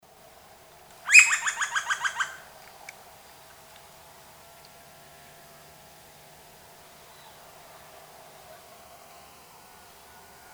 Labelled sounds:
Kaempfer's Woodpecker (Celeus obrieni)
- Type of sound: song
- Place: Chacara Recanto dos Tucuns, Caxias, state of Maranhao, Brazil
- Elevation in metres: 127
- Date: 2012-06-14 07:12